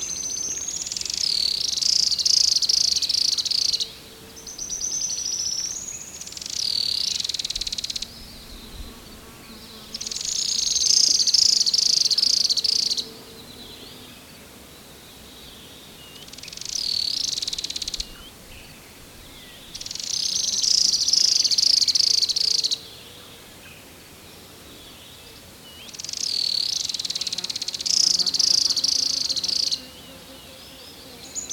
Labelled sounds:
Short-billed Canastero (Asthenes baeri)
- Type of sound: dawnsong